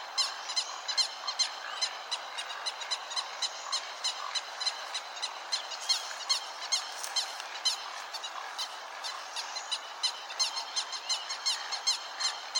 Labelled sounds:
Southern Lapwing (Vanellus chilensis)
- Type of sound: song